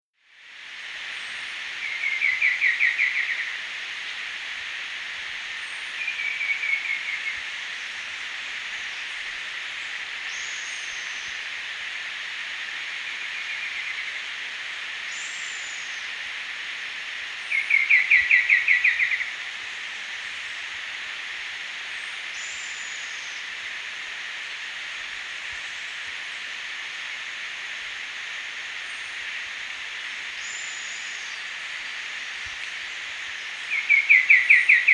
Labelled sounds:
Bicolored Antvireo (Dysithamnus occidentalis)
- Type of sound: song
- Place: PN Tatamá, Montezuma trail near Pueblo Rico, Risaralda, Colombia
- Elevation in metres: 1600
- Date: 2010-01-01 15:20